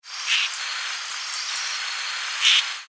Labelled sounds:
Black-crowned Tityra (Tityra inquisitor)
- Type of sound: call
- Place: Estancia Golondrina, Caaguazu, Paraguay
- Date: 2000-10-07